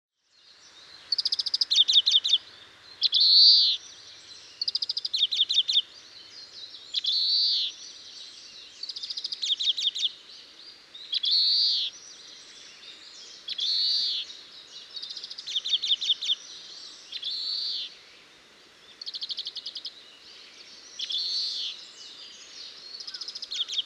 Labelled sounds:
Grey-capped Greenfinch (Chloris sinica)
- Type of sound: song
- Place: Mi-ike, Miyazaki Prefecture, Japan
- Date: 2015-05-24 5:30